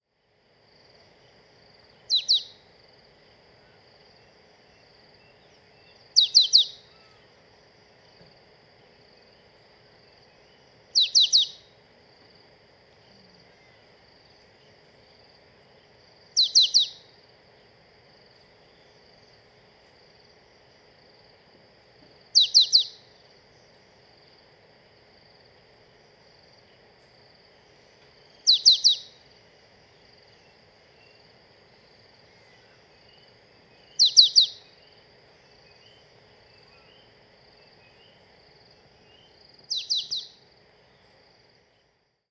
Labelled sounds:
African Pied Wagtail (Motacilla aguimp)
- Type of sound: song
- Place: Crocodile Bridge Camp, Kruger Park, South Africa
- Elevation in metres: 170
- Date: 2017-03-14 06:19